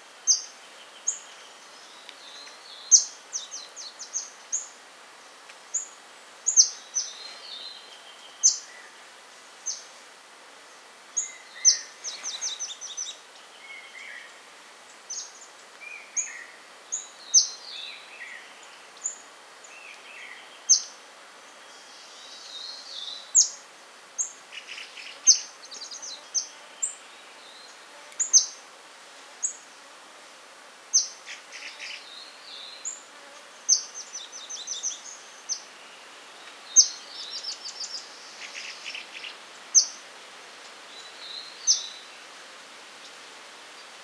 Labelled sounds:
Yellow-bellied Fantail (Chelidorhynx hypoxanthus)